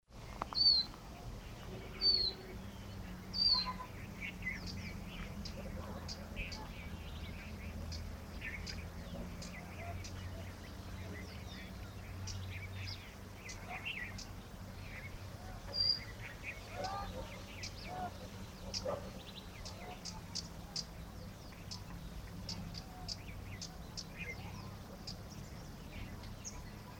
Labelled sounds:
Aberrant Bush Warbler (Horornis flavolivaceus)
- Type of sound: call
- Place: Chaafi, Nainital, Uttarakhand, India
- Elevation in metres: 1300
- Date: 2016-12-01 08:43